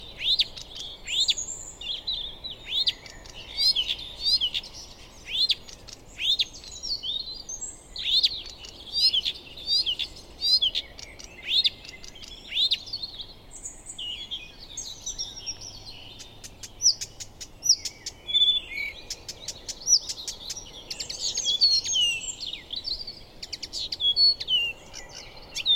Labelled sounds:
Blyth's Reed Warbler (Acrocephalus dumetorum)
- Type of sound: song
- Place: Mustavuori, Helsinki, Uusimaa, Finland
- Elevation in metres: 0
- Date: 2018-06-09 03:17